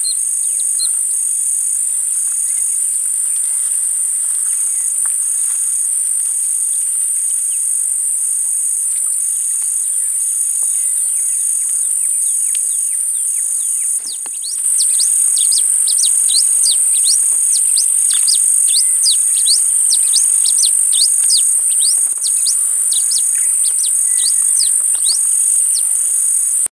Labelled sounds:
Long-tailed Reed Finch (Donacospiza albifrons)
- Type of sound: song